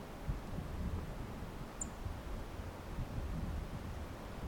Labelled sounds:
Song Thrush (Turdus philomelos)
- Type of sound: nocturnal flight call
- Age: adult
- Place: Great Britain (near Aylsham), Norfolk, England, United Kingdom
- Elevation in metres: 40
- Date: 2021-11-12 06:00